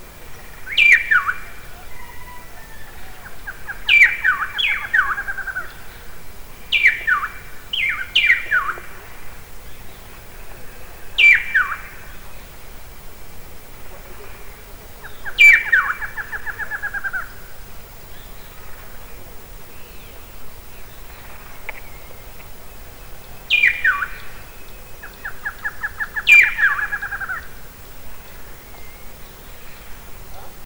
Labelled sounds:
Rosy Thrush-tanager (Rhodinocichla rosea)
- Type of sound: song